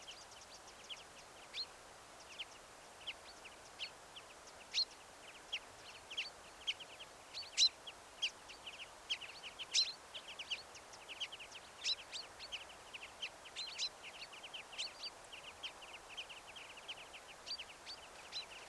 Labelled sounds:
Common Chaffinch (Fringilla coelebs)
- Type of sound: flight call
- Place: Armorique Natural Regional Park (near Ouessant), Finistère, Bretagne, France
- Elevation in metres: 30
- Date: 2018-11-02 09:00